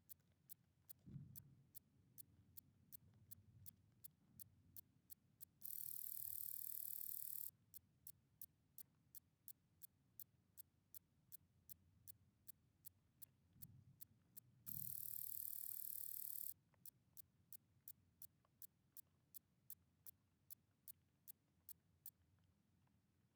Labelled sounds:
Caribbean meadow katydid (Conocephalus cinereus)
- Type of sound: calling song